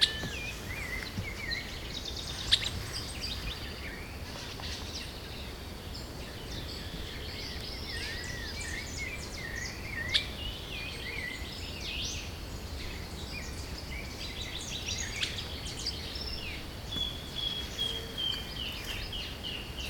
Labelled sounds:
Streaked Flycatcher (Myiodynastes maculatus)
- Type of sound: call